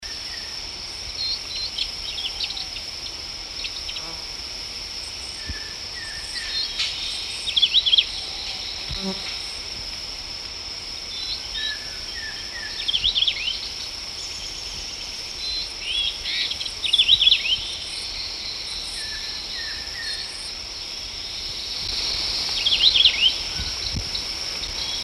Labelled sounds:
Rufous-naped Greenlet (Pachysylvia semibrunnea)
- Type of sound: Song
- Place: Reserva La Forzosa (Vereda Roble arriba), Anori, Antioquia, Colombia
- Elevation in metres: 1800
- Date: 2000-06-03 12:29